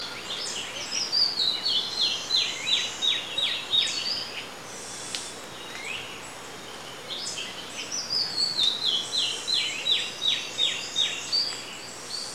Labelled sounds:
Canyon Wren (Catherpes mexicanus)
- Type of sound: song
- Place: Gomez Farias area, Tamaulipas 100 -, Mexico
- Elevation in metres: 1000
- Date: 2000-06-05 10:00